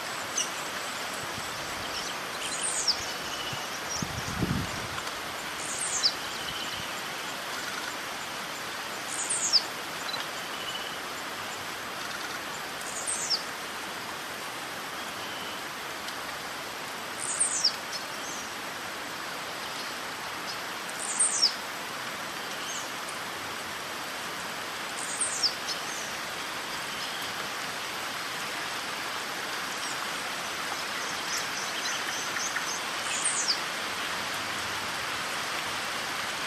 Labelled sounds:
Blue-black Grassquit (Volatinia jacarina)
- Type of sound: song